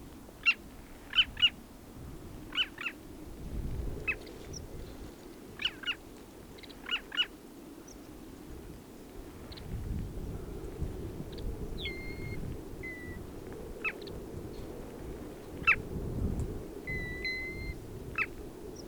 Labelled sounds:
Long-tailed Jaeger (Stercorarius longicaudus)
- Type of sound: call
- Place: Vadsø, Finnmark, Norway
- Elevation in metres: 120
- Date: 2015-07-06 21:00